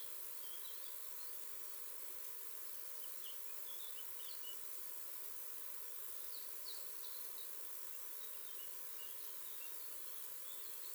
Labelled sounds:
Eurasian Blackcap (Sylvia atricapilla)
- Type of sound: song